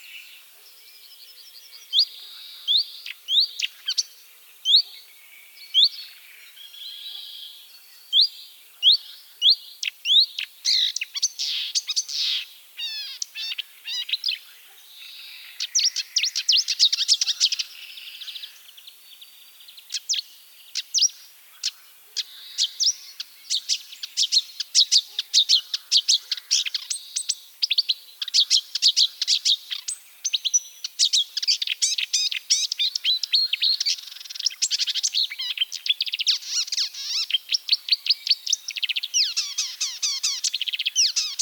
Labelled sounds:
Marsh Warbler (Acrocephalus palustris)
- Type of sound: song